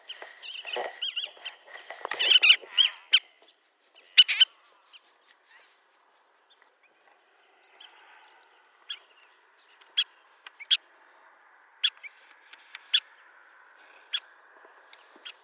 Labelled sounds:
Collared Pratincole (Glareola pratincola)
- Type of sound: call, flight call
- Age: juvenile
- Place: Vauvert, Gard, Occitanie, France
- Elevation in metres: 0
- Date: 2017-07-22 06:30